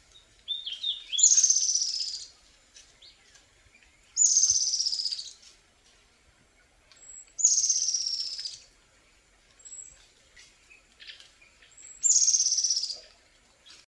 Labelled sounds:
Ornate Stipplethroat (Epinecrophylla ornata)